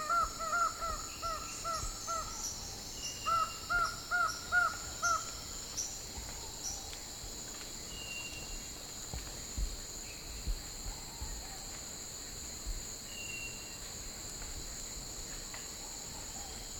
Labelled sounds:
White-shouldered Antshrike (Thamnophilus aethiops)